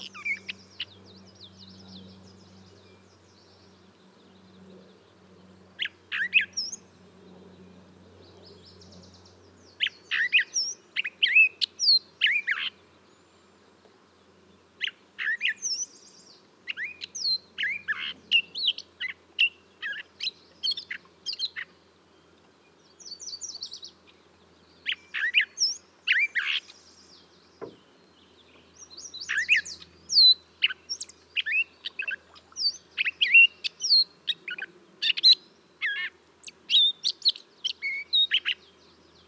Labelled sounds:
Grey Catbird (Dumetella carolinensis)
- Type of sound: song